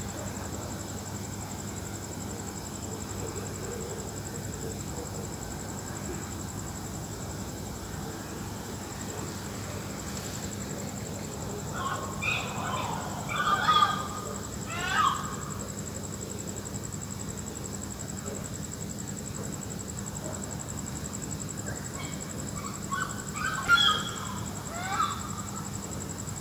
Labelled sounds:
Orange-footed Scrubfowl (Megapodius reinwardt)
- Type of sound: call